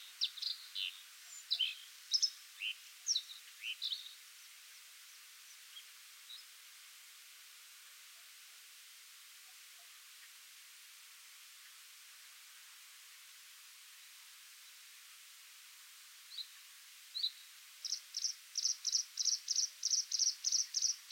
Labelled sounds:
Bluethroat (Luscinia svecica)
- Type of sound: song